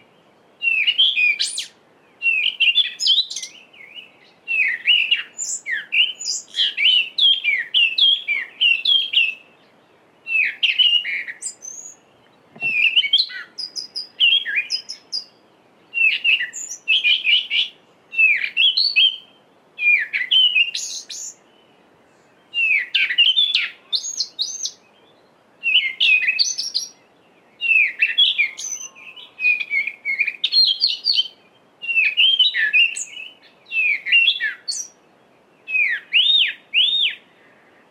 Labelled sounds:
Cape Robin-Chat (Cossypha caffra)
- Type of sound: dawn song